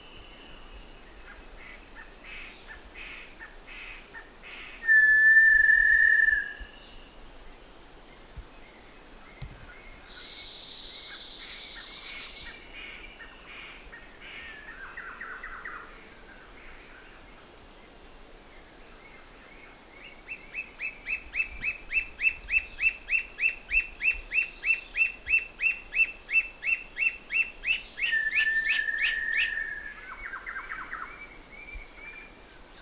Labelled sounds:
Little Tinamou (Crypturellus soui)
- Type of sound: song